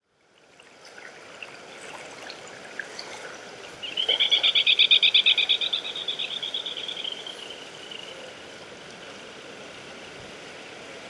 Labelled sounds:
Tuamotu Sandpiper (Prosobonia parvirostris)
- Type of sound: flight call, song
- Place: Anaa, Îles Tuamotu, Îles Tuamotu-Gambier, France
- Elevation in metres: 0
- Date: 2021-01-20 16:15